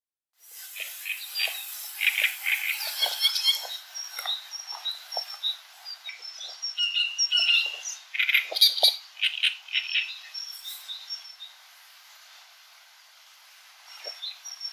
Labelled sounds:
Great Reed Warbler (Acrocephalus arundinaceus)
- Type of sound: song
- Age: adult
- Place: Landal Natuurdorp Suyderoogh (near Lauwersoog), Het Hogeland, Groningen, Netherlands
- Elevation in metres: 0
- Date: 2022-06-02 11:00